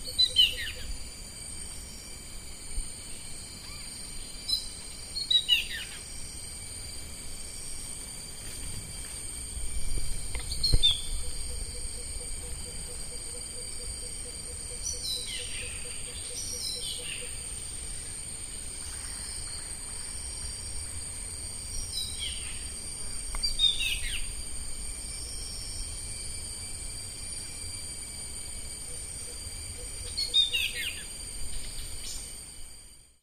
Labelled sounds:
Malayan Black-capped Babbler (Pellorneum nigrocapitatum)
- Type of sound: call